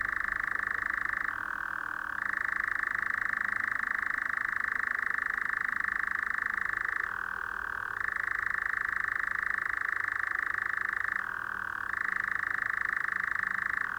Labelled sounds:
European Nightjar (Caprimulgus europaeus)